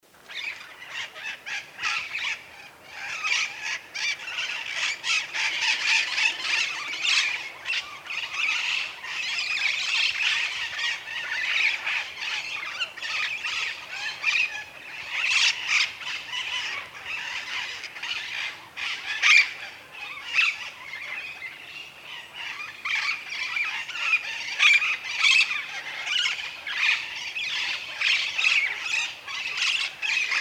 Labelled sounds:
Slender-billed Parakeet (Enicognathus leptorhynchus)
- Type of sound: alarm call, begging call, call, chorus
- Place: Piedra Azul Alto, Puerto Montt, Llanquihue, Los Lagos, Chile
- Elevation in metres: 100
- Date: 2020-02-24 16:20